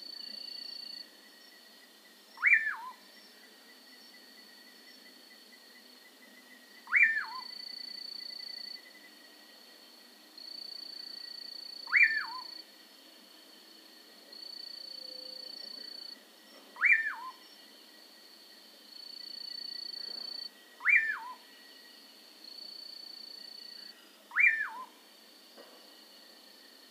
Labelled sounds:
Pauraque (Nyctidromus albicollis)
- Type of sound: song